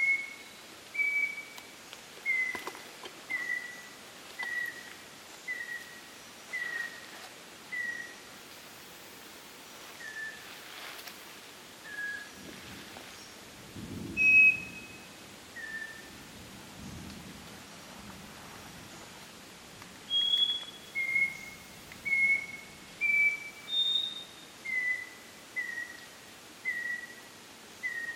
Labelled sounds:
Southern Nightingale-Wren (Microcerculus marginatus)
- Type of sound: song